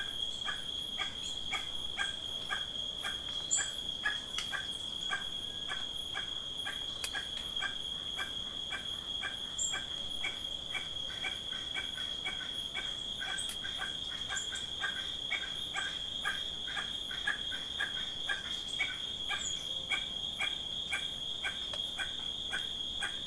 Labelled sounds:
Emerald Toucanet (Aulacorhynchus prasinus)